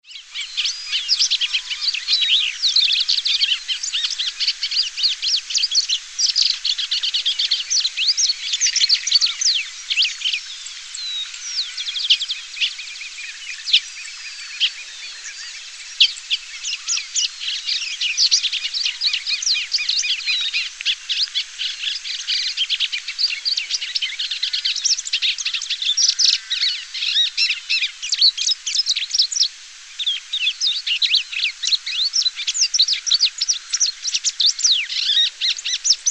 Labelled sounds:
Rusty-collared Seedeater (Sporophila collaris)
- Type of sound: song
- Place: Isla Irupe, San Javier, Santa Fe, Argentina
- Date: 2006-12-15